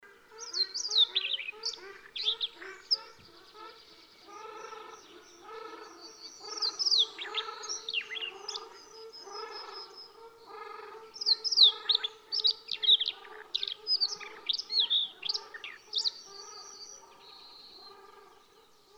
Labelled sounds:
Siberian Rubythroat (Calliope calliope)
- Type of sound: song
- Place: Terkhiin Tsagaan Nuur, Mongolia
- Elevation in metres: 2100
- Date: 2013-06-05 07:49